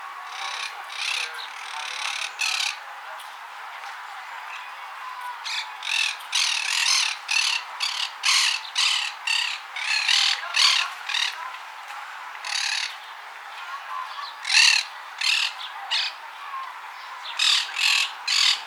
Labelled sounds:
Monk Parakeet (Myiopsitta monachus)
- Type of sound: call
- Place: Santa Ponca, Mallorca, Illes Balears, Illes Balears, Spain
- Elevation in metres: 0
- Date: 2018-08-08 11:00
- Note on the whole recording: several birds calling in urban area